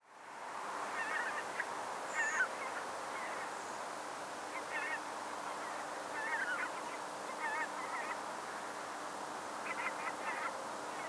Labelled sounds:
Greater White-fronted Goose (Anser albifrons)
- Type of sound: nocturnal flight call
- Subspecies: albifrons
- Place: Tartu, Tartu City, Tartu maakond, Estonia
- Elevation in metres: 70
- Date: 2022-10-02 23:00